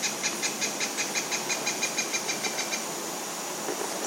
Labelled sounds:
Lineated Foliage-gleaner (Syndactyla subalaris)
- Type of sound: song
- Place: Fortuna Forest Reserve, Chiriquí, Panama
- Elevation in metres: 1400
- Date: 2012-08-20
- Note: a former mystery recording